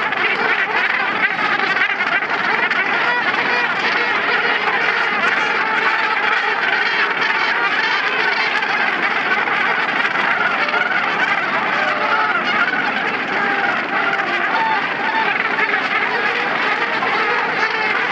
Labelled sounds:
Cape Gannet (Morus capensis)
- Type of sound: colony with thousands calling